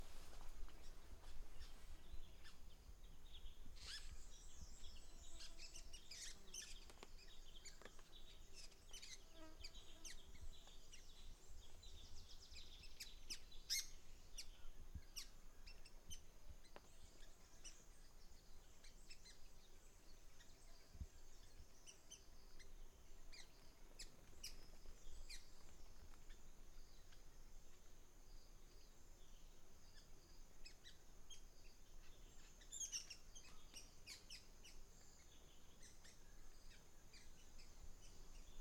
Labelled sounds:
Sao Tome Paradise Flycatcher (Terpsiphone atrochalybeia)
- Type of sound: song
- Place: Bom Successo, Sao Tome
- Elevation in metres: 1200
- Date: 2013-04-11 09:30